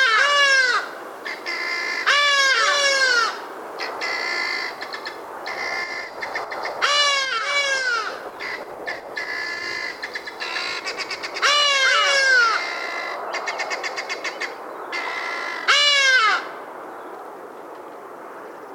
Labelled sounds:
Hadada Ibis (Bostrychia hagedash)
- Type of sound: call